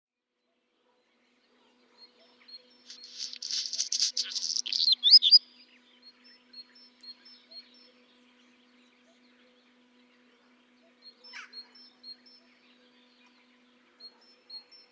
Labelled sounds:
Black Redstart (Phoenicurus ochruros)
- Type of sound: song
- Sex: male
- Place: Undenäs, Karlsborg Västra Götalands län, Sweden
- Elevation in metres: 110
- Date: 2016-05-28 04:12